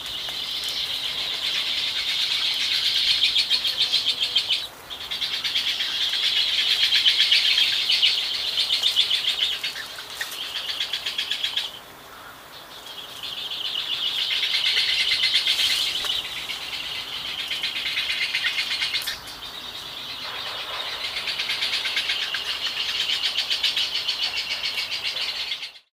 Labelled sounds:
Yellow-crowned Night Heron (Nyctanassa violacea)
- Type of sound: begging call